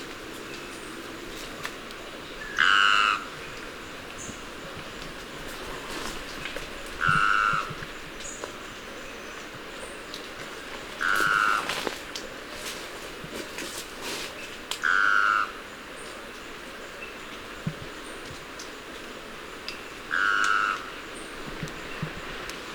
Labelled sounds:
Southern Bentbill (Oncostoma olivaceum)
- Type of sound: song